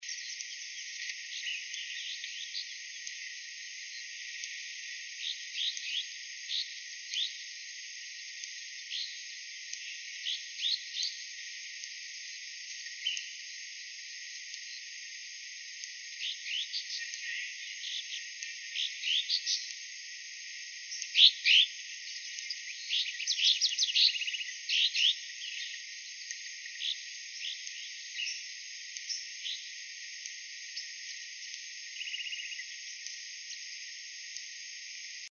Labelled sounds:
White-winged Swallow (Tachycineta albiventer)
- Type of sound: flight call, song
- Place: Piamonte, Cauca, Colombia
- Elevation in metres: 260
- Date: 2021-06-23 11:30